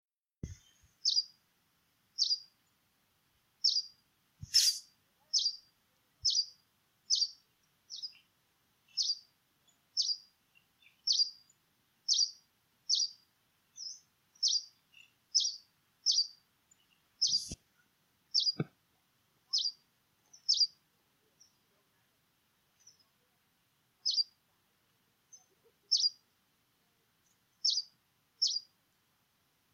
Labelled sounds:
Hume's Leaf Warbler (Phylloscopus humei)
- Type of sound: call
- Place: David Scott Trail, Synrang Kaban, East Khasi Hills, Meghalaya, India
- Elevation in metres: 1844
- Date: 2020-02-18 15:49
- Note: Caught a fleeting glimpse, not enough for ID. Hume's leaf warbler or Greenish warbler? Upland pine woodland